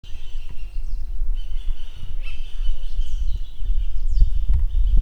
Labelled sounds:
Roadside Hawk (Rupornis magnirostris)
- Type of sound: call
- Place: Copan Ruinas, Copan, Honduras
- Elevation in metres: 700
- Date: 2014-10-12 10:00